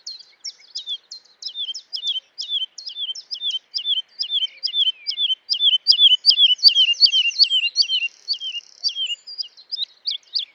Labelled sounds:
Woodlark (Lullula arborea)
- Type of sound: song